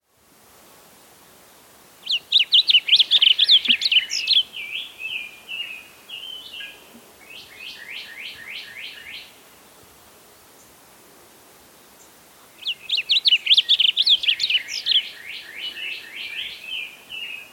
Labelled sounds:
Blue Grosbeak (Passerina caerulea)
- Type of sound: song
- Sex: male
- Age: adult
- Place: Window Trail, Big Bend National Park, Brewster County, Texas, United States
- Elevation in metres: 1500
- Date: 2022-05-15 08:35
- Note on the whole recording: Singing from a brushy hillside